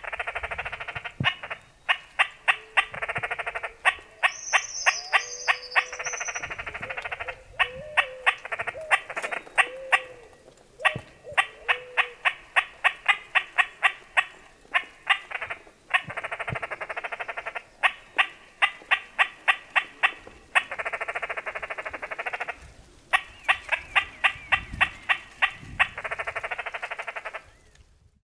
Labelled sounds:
Henna-capped Foliage-gleaner (Clibanornis rectirostris)